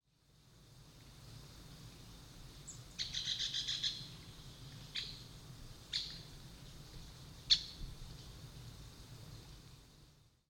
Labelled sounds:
Great Spotted Woodpecker (Dendrocopos major)
- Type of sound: alarm call, call
- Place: Hällögern; Västerbotten, Sweden
- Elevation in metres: 0
- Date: 2022-09-25 13:30
- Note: Aggression call and 'kick' call, binaural recording